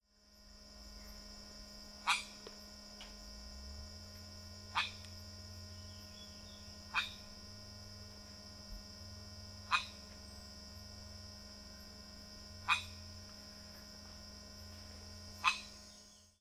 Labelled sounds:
Halmahera Paradise-crow (Lycocorax pyrrhopterus)
- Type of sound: call
- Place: KM12 trail - Sidangoli Road, Halmahera, Indonesia
- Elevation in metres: 380
- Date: 2014-11-17 09:30